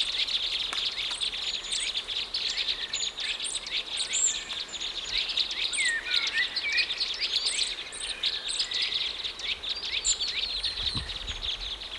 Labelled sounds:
Red Crossbill (Loxia curvirostra)
- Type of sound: call